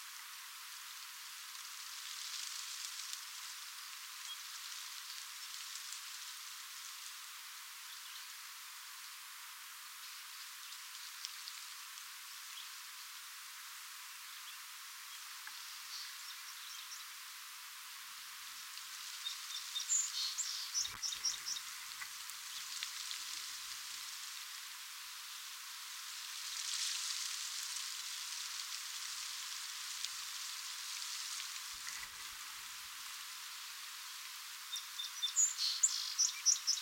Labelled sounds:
Song Sparrow (Melospiza melodia)
- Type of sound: song